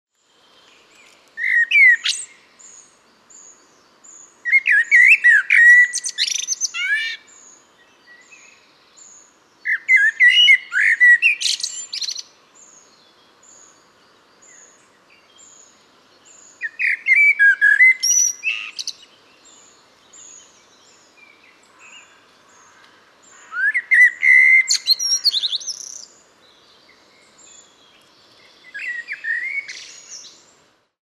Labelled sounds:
Common Blackbird (Turdus merula)
- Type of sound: song
- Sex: male
- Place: Haacht, Vlaams-Brabant, Vlaanderen, Belgium
- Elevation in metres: 10
- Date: 2020-06-21 06:30